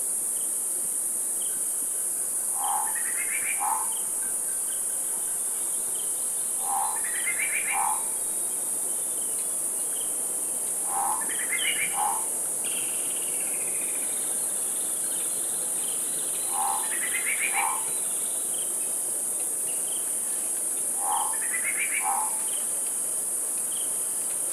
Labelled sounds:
Tropical Boubou (Laniarius major)